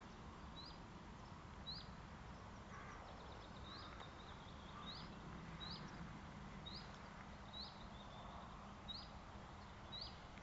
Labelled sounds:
Common Chiffchaff (Phylloscopus collybita)
- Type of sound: call
- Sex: male
- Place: Zvenigovsky District, Mari El Republic, Russian Federation
- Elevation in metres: 60
- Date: 2013-05-09 09:00
- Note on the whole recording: calling flown away towards the female